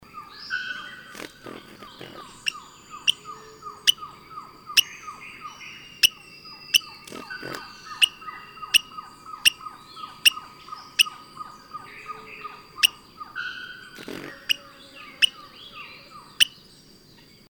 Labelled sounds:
Eared Pygmy Tyrant (Myiornis auricularis)
- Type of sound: call
- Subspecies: auricularis
- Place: Ubatuba, SP. Folha Seca, Brazil
- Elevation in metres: 30
- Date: 2003-08-25 08:01